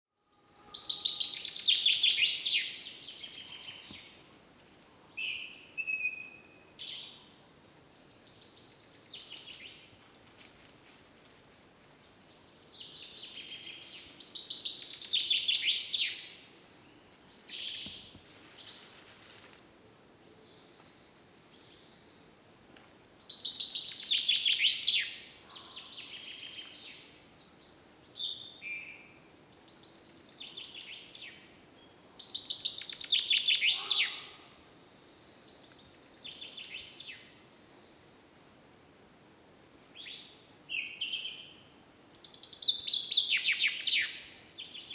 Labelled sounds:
Common Chaffinch (Fringilla coelebs)
- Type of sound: song
- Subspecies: transcaspia
- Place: Makarud, Mazandaran Province, Iran
- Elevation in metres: 1400
- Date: 2022-04-19 08:00